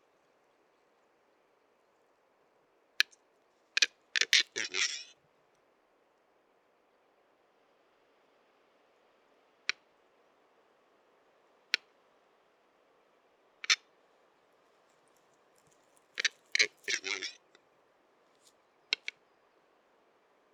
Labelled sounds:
Western Capercaillie (Tetrao urogallus)
- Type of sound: song